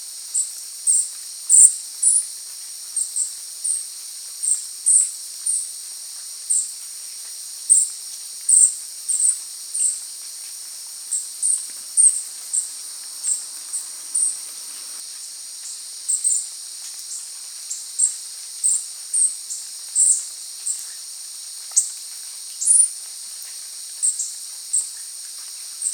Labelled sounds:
Orange-bellied Flowerpecker (Dicaeum trigonostigma)